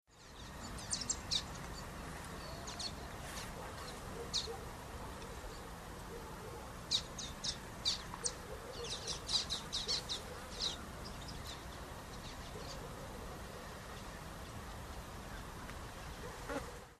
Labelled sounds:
Common Waxbill (Estrilda astrild)
- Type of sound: call
- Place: Sítio de Cabanas, São Vicente, Braga, Braga, Portugal
- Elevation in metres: 150
- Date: 2019-10-11 10:18